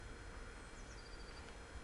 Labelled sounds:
Eurasian Blue Tit (Cyanistes caeruleus)
- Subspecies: caeruleus
- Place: Płaza Dolna II. (near Płaza), Powiat chrzanowski, Małopolskie, Poland
- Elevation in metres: 340
- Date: 2021-12-25 12:20
- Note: mixed forest, big group of blue tits